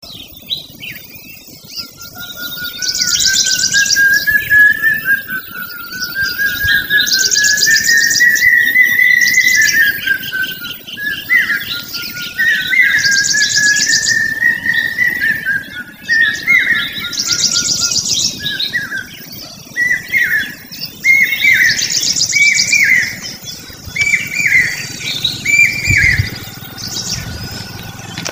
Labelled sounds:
Common Hawk-Cuckoo (Hierococcyx varius)
- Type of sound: call, song
- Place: Pale-Velsao, Goa, India
- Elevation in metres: 10
- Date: 2014-06-15 10:00
- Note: There were two or more individuals calling just after rain stopped